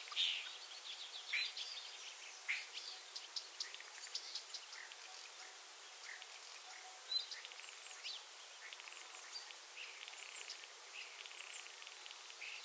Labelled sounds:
Common Redstart (Phoenicurus phoenicurus)